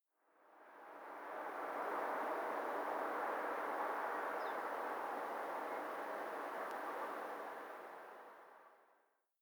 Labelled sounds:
Ortolan Bunting (Emberiza hortulana)
- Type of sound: nocturnal flight call
- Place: Poznań, Poznań, wielkopolskie, Poland
- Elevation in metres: 90
- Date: 2019-08-17 02:45
- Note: High Pass Filter (24dB/500Hz)